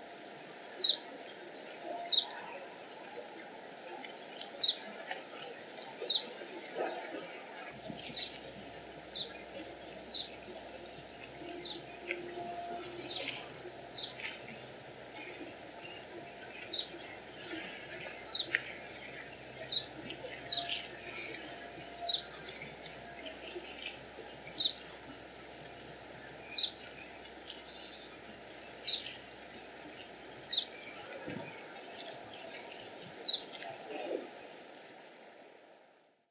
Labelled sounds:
Hume's Leaf Warbler (Phylloscopus humei)
- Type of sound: call